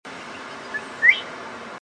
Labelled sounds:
Spot-bellied Bobwhite (Colinus leucopogon)
- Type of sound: song
- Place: Atenas, Costa Rica
- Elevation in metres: 900
- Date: 2002-07-23